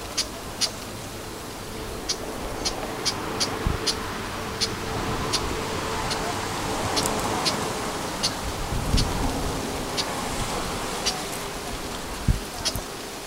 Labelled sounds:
Orange Weaver (Ploceus aurantius)